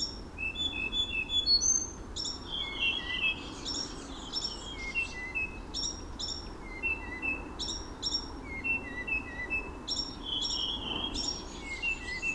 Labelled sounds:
Blyth's Reed Warbler (Acrocephalus dumetorum)
- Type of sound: song